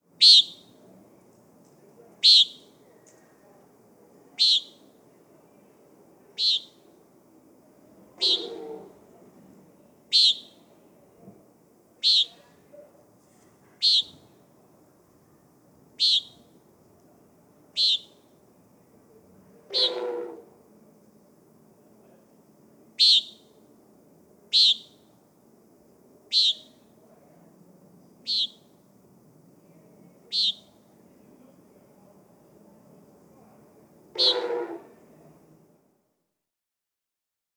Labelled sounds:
Common Nighthawk (Chordeiles minor)
- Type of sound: call
- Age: adult
- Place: Toronto, Toronto Division, Ontario, Canada
- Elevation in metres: 120
- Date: 2018-06-09 22:00
- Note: Neumann KMR82i. In urban, residential alley. Call and bombing sounds